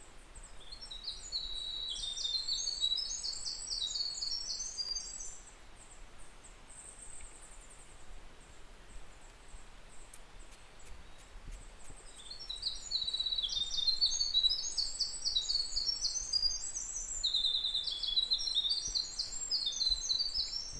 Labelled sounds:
Winter Wren (Troglodytes hiemalis)
- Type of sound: song
- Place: Adirondack Mountains (near Wilmington), Essex County, New York, United States
- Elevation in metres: 300
- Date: 2021-06-30 08:00